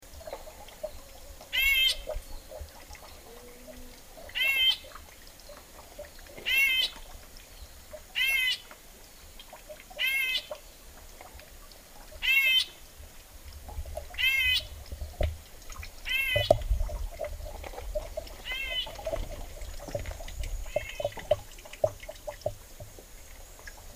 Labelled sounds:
Grey-eyed Bulbul (Iole propinqua)
- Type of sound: call
- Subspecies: propinqua
- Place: Salawin Wildlife Sanctuary, Tambon Sao Hin, Amphoe Mae Sariang, Chang Wat Mae Hong Son, Thailand
- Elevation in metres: 480
- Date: 2012-12-24 15:00